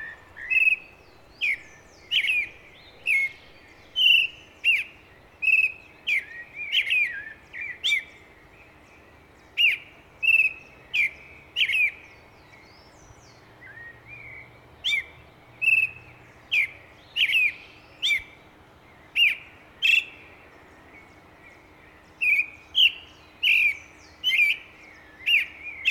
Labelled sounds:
Creamy-bellied Thrush (Turdus amaurochalinus)
- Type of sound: song